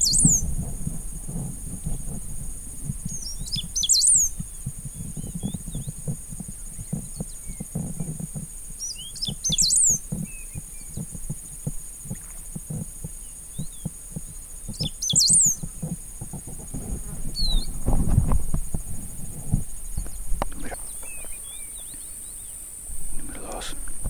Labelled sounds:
Ibera Seedeater (Sporophila digiacomoi)